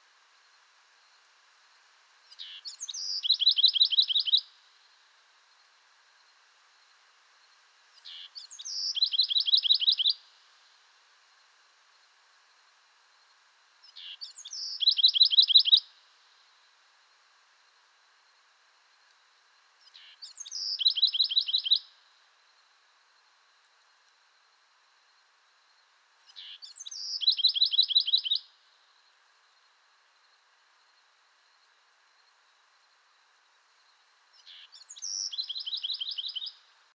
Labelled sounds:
House Wren (Troglodytes aedon)
- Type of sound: song